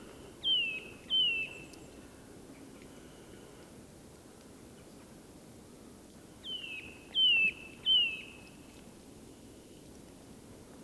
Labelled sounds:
Eurasian Nuthatch (Sitta europaea)
- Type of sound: song
- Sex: male
- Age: adult
- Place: Helgøya, Ringsaker, Hedmark, Norway
- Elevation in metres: 280
- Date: 2023-04-04 13:45